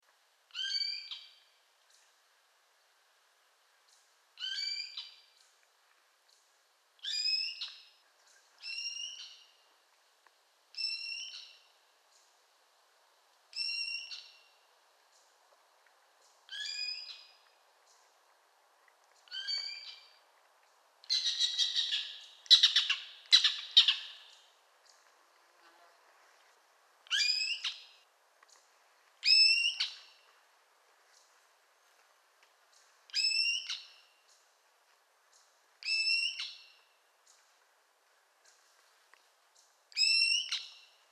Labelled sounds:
Eared Quetzal (Euptilotis neoxenus)
- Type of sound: alarm call, call, song
- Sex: female, male
- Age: adult
- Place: Cerro Cinco Millas, near Madera, Chihuahua, Mexico
- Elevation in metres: 2400
- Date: 2021-08-10 11:50
- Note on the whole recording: in response to playback; interval shortened at 0:55 and 1:17, the first call after which in flight, and this section delayed RPB; interval shortened for one song from the male